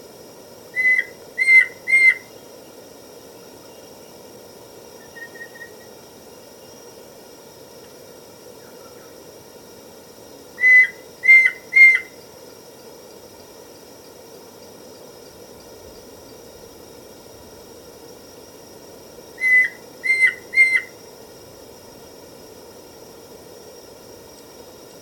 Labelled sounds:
White-bellied Antpitta (Grallaria hypoleuca)